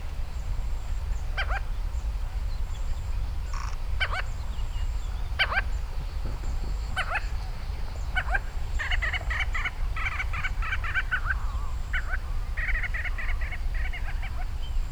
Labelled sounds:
Gull-billed Tern (Gelochelidon nilotica)
- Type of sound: flight call
- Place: Mas d'Agon, Camargue, France
- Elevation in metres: 0
- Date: 2023-07-21 18:00